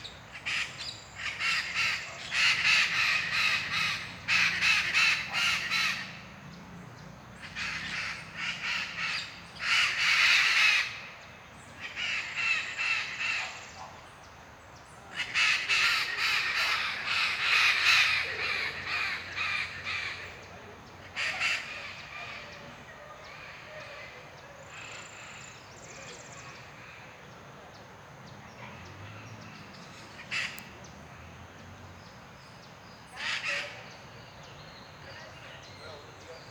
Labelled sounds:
Chestnut-fronted Macaw (Ara severus)